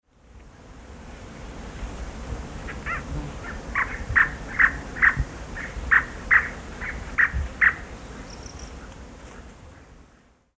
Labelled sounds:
Jet Antbird (Cercomacra nigricans)
- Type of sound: call
- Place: Los Ríos: Jauneche, Ecuador
- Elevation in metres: 70